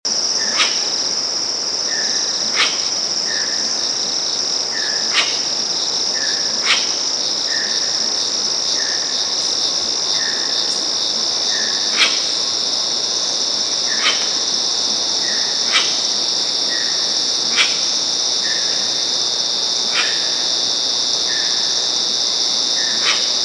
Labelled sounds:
Grey-winged Trumpeter (Psophia crepitans)
- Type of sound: call
- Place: Saracá-Taquera National Forest, Porto Trombetas, PA, Brazil
- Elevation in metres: 150
- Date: 2008-06-10
- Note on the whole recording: Calls from 3 individuals